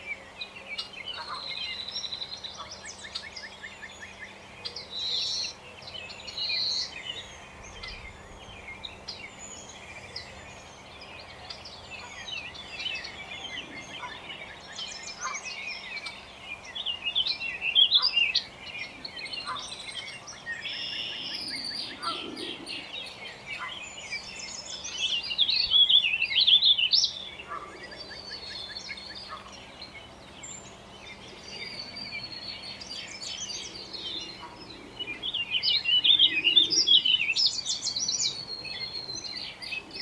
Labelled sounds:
Warbling Vireo (Vireo gilvus)
- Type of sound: call, song
- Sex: male
- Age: adult
- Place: Whitewater Township (near Harrison), Hamilton County, Ohio, United States
- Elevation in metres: 160
- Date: 2022-05-11 11:22
- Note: Singing from sycamore tree along edge of small lake surrounded by old field